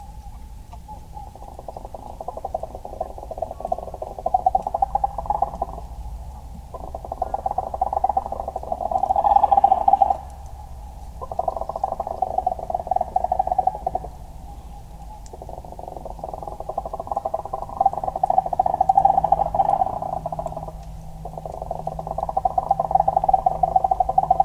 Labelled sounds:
Common Crane (Grus grus)
- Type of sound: alarm call, call
- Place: Grystaviken, Enköping, Uppsala län, Sweden
- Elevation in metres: 0
- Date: 2022-03-13 18:24
- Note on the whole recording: SNR 44dB(ISO/ITU). Recorded from reeds surrounding a shallow lake bay. Surrounded by wet meadows, farmed field and primarily coniferous tree plantations beyond these